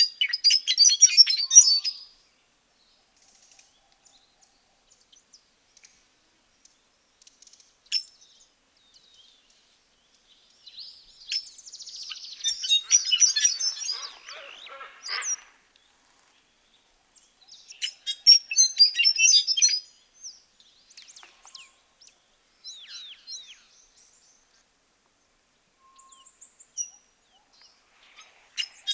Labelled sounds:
Sharpe's Starling (Poeoptera sharpii)